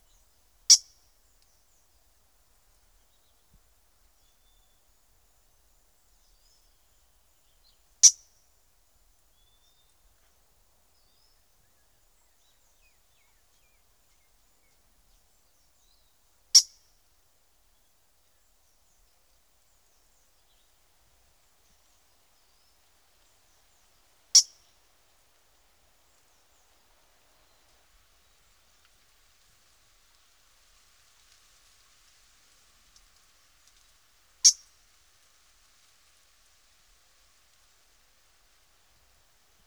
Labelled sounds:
Little Cuckoo (Coccycua minuta)
- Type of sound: call